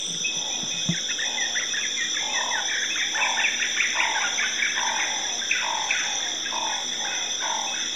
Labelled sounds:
Guinea Turaco (Tauraco persa)
- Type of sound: call
- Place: Ivindo, Ogooue-Ivindo, Gabon
- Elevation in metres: 550
- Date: 2013-12-05 08:00